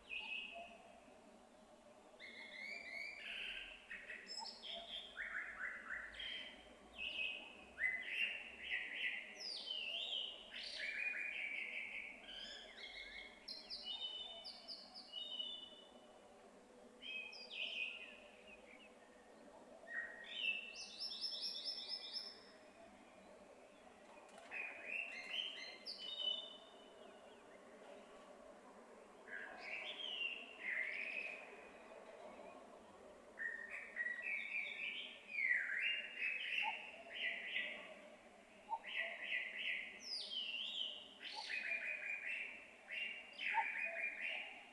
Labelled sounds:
Common Cuckoo (Cuculus canorus)